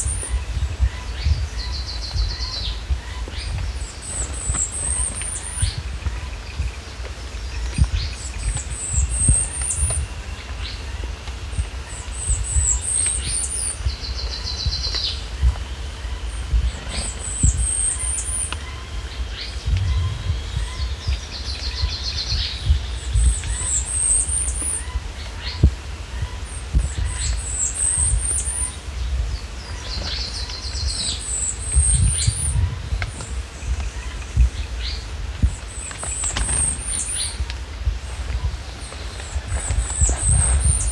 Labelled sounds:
Tanager Finch (Oreothraupis arremonops)
- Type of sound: song